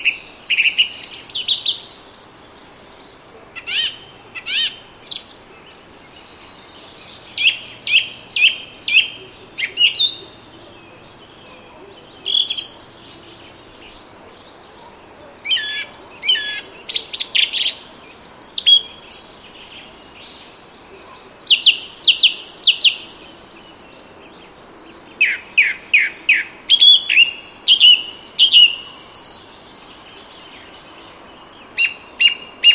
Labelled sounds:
Song Thrush (Turdus philomelos)
- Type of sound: song